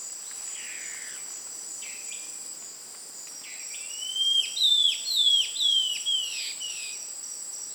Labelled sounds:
Chestnut-crested Antbird (Rhegmatorhina cristata)
- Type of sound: call, song
- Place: Camino Santa Cruz, Vaupes, Colombia
- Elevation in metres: 200
- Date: 2023-03-08 08:06